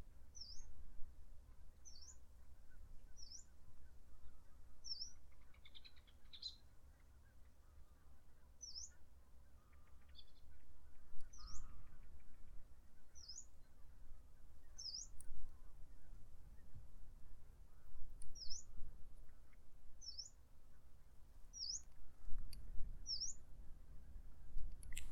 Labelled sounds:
Yellow-browed Warbler (Phylloscopus inornatus)
- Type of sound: call